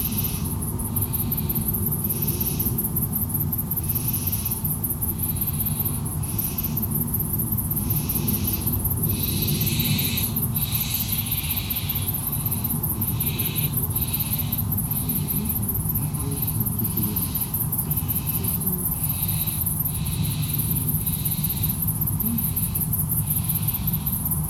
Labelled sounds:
Western Barn Owl (Tyto alba)
- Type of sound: call